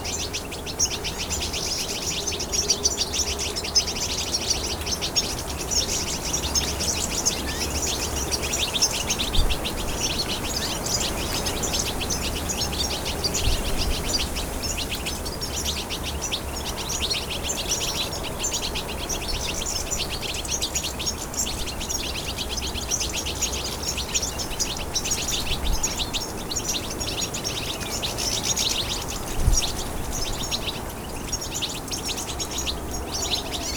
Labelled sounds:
European Goldfinch (Carduelis carduelis)
- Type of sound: call